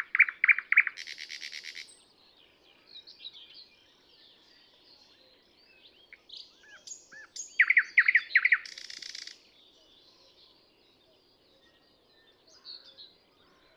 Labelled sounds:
Thrush Nightingale (Luscinia luscinia)
- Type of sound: song